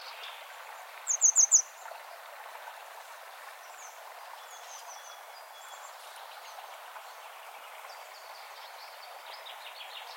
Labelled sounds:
Grey Wagtail (Motacilla cinerea)
- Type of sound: song
- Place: Radelfingen, Aarberg, Bern, Switzerland
- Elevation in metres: 460
- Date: 2018-03-16 16:30
- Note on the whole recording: same ind. as XC406310 after playback